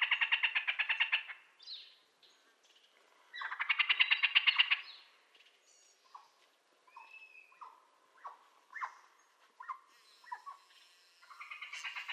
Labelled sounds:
Black-throated Magpie-Jay (Calocitta colliei)
- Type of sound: call